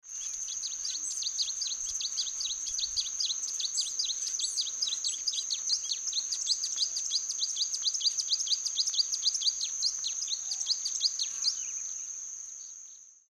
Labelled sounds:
Long-tailed Reed Finch (Donacospiza albifrons)
- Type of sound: song
- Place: Tijucas do Sul, Paraná, Brazil
- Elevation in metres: 900
- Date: 2014-11-21 16:30